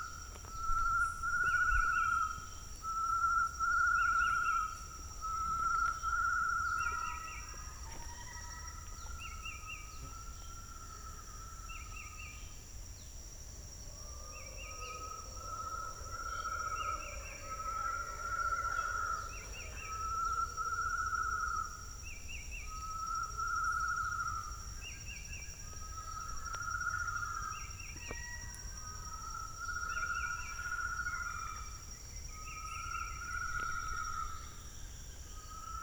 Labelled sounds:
Great Tinamou (Tinamus major)
- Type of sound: song